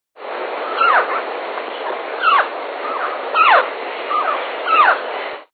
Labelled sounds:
Montezuma Oropendola (Psarocolius montezuma)
- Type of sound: call
- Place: Calakmul, Campeche, Mexico